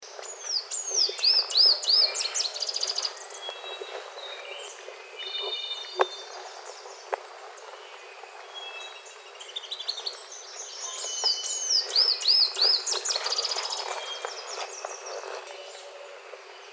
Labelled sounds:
Choco Brushfinch (Atlapetes crassus)
- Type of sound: song
- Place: Distrito Metropolitano de Quito, Pichincha, Ecuador
- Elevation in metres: 1900
- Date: 2014-07-08 09:30